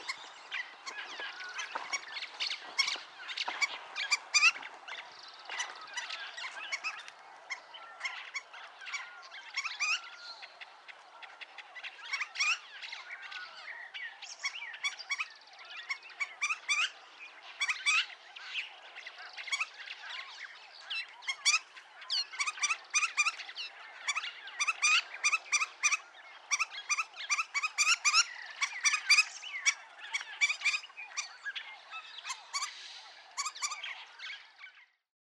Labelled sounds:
Northern White-crowned Shrike (Eurocephalus ruppelli)
- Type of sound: call